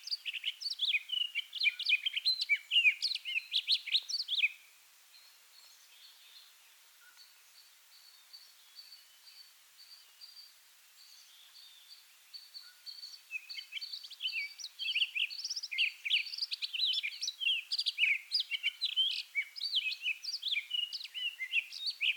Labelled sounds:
Townsend's Solitaire (Myadestes townsendi)
- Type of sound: song